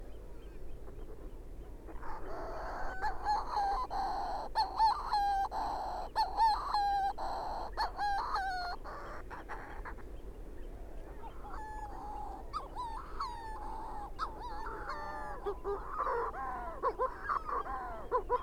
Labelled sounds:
Manx Shearwater (Puffinus puffinus)
- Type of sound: call, song
- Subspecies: puffinus
- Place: Skokholm Island, Pembrokeshire, Wales, United Kingdom
- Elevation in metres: 30
- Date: 2016-05-22 00:50